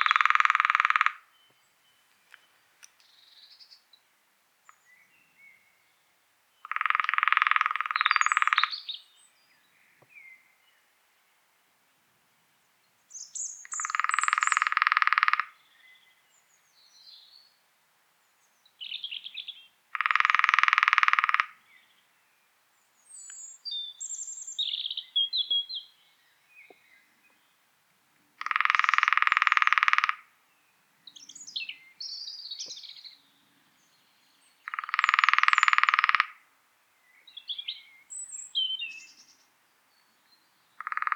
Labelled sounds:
Lesser Spotted Woodpecker (Dryobates minor)